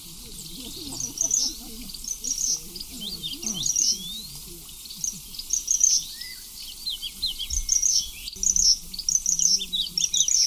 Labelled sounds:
Spotted Bush Warbler (Locustella thoracica)
- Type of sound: call, song
- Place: Longcanggou, Yingjing, Sichuan, China
- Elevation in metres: 1800
- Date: 2015-06-10 11:30